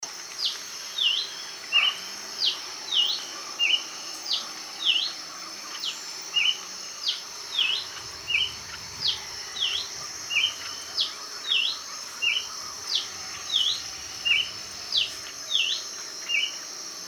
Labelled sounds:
Red-capped Cardinal (Paroaria gularis)
- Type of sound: song
- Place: Ilha do Aliança, Rio Branco, Parque Nacional do Viruá, Caracaraí, Roraima, Brazil
- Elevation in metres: 40
- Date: 2010-07-28 06:00